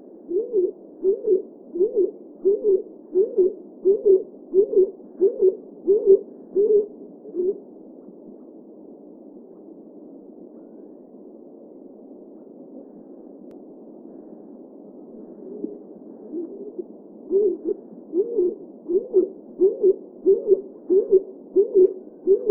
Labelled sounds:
Stock Dove (Columba oenas)
- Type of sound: song